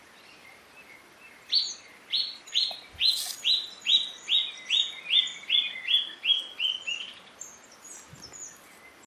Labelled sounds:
Olivaceous Woodcreeper (Sittasomus griseicapillus)
- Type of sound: song
- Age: adult
- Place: Taquaral de Goiás, Taquaral de Goiás, Goiás, Brazil
- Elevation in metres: 750
- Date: 2022-09-12 7:05